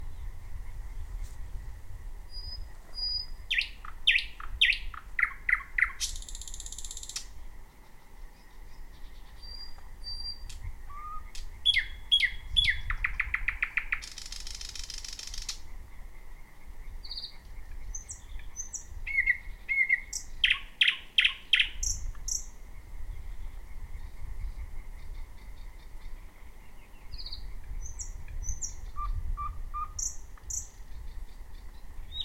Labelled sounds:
Thrush Nightingale (Luscinia luscinia)
- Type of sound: song
- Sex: male
- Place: Ławki Swamp, Biebrza National Park, Podlaskie Voivodeship, Poland
- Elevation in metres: 100
- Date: 2017-05-12 21:30